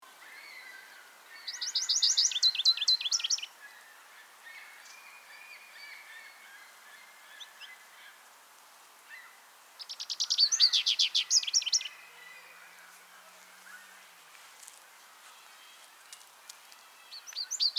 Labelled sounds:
American Goldfinch (Spinus tristis)
- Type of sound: song
- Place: Powderhorn Park, Minneapolis, Hennepin, Minnesota, United States
- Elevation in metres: 260
- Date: 2013-04-25 13:09
- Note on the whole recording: Singing from a small spruce tree in urban park. Some noise from passing bikes and children, airplane, etc. Filtered low frequencies for urban noise. Recorded with internal mic of Olympus LS-10S